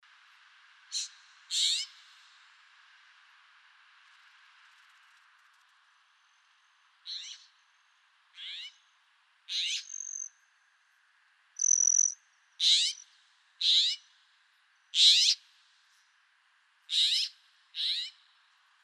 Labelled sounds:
Woodhouse's Scrub Jay (Aphelocoma woodhouseii)
- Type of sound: call
- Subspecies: nevadae
- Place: Kingston Canyon, Toiyabe Range, Nevada, United States
- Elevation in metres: 2100
- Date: 2018-06-05 16:59
- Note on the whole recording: up to four birds, perhaps a family group; interval shortened at 1:03